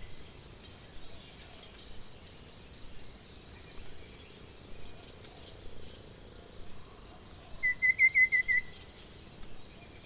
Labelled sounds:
Buff-chested Babbler (Cyanoderma ambiguum)
- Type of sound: song